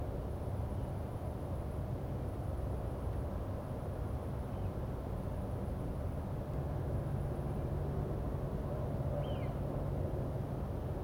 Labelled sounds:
Eurasian Wigeon (Mareca penelope)
- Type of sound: nocturnal flight call
- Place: Bodegraven, Bodegraven-Reeuwijk, Zuid-Holland, Netherlands
- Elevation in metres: 0
- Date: 2021-09-16 23:29